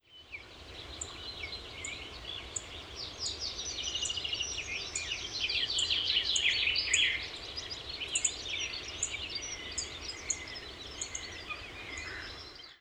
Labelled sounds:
Rustic Bunting (Emberiza rustica)
- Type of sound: flight call
- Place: Fårskäret, Nordmaling Municipality, Västerbottens län, Sweden
- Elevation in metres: 0
- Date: 2021-05-13 04:00
- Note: Migratory passage